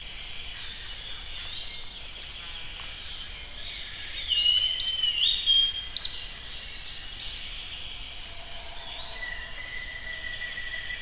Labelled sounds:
Long-billed Hermit (Phaethornis longirostris)
- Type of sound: ID certainty 100%. (Archiv. tape 162 side B track 42 seq. B)